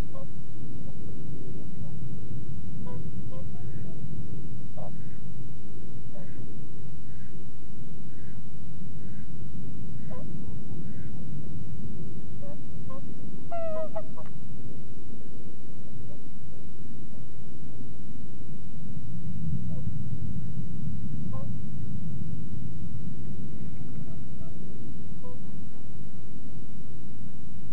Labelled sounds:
Whooper Swan (Cygnus cygnus)
- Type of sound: nocturnal flight call